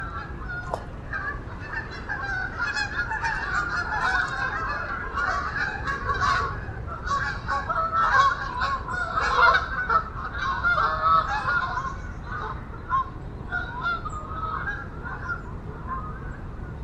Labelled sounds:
Canada Goose (Branta canadensis)
- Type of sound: flight call
- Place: Anne Frankplantsoen, Eindhoven, Noord-Brabant, Netherlands
- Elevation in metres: 20
- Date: 2023-11-06 15:10